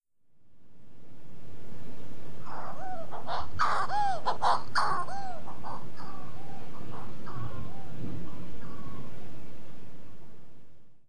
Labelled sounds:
Manx Shearwater (Puffinus puffinus)
- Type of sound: flight call, song
- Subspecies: puffinus
- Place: Derrynafinnia, County Cork, Ireland
- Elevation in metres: 10
- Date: 2021-05-01 00:00